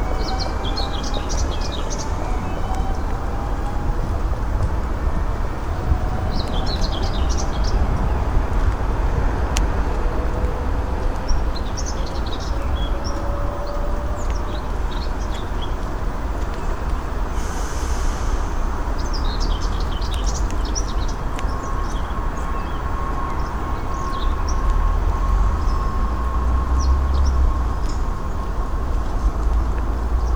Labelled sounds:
Common Whitethroat (Curruca communis)
- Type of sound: song